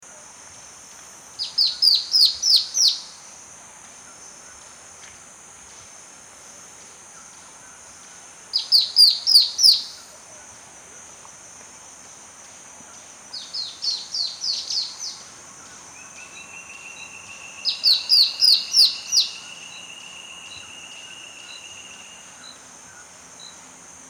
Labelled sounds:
Black-throated Antbird (Myrmophylax atrothorax)
- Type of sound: song
- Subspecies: atrothorax
- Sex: male
- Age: adult
- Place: Cirandeira Bela, Manacapuru, Amazonas, Brazil
- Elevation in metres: 20
- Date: 2020-06-21 06:30